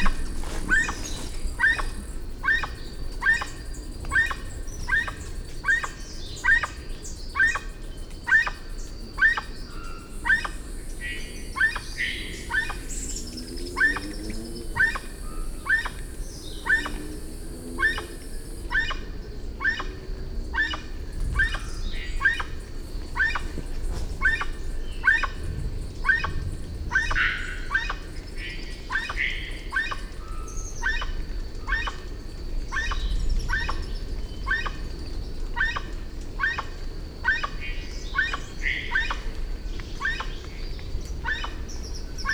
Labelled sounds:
Grey-headed Chachalaca (Ortalis cinereiceps)
- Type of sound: call
- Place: Puntarenas, Costa Rica
- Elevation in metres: 1400
- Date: 2013-05-26 15:00